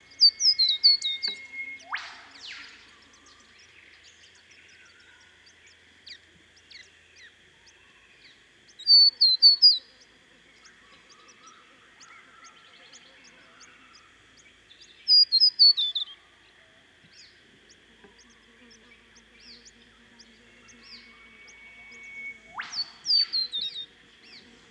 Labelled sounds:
Scarlet Myzomela (Myzomela sanguinolenta)
- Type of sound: song
- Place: Boompa, Fraser Coast Regional, Queensland, Australia
- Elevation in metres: 180
- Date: 2007-10-26 06:30